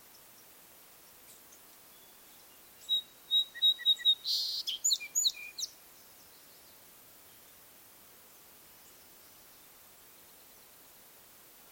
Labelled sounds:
Song Sparrow (Melospiza melodia)
- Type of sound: song